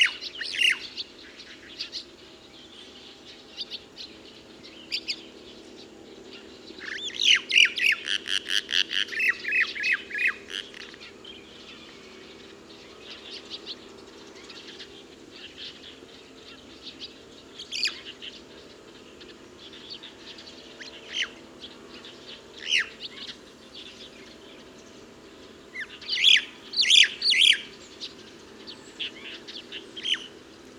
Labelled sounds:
Crested Myna (Acridotheres cristatellus)